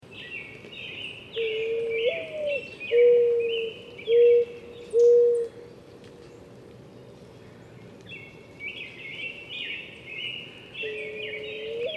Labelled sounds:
Mourning Dove (Zenaida macroura)
- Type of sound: call
- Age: adult
- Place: Brookline, Hillsborough County, New Hampshire, United States
- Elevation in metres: 70
- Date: 2020-05-11 13:30